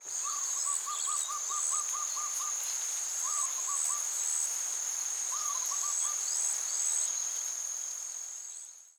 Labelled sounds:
Zebra Dove (Geopelia striata)
- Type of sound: song
- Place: Nam Kham Nature Reserve, Chiang Saen District, Chiang Rai, Thailand
- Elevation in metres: 360
- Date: 2021-12-26 15:30